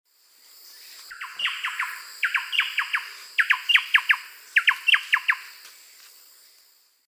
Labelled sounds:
Thrush-like Wren (Campylorhynchus turdinus)
- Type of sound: duet
- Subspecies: hypostictus
- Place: Orellana: 'Yuturi Lodge', s-bank Río Napo, Ecuador
- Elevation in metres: 220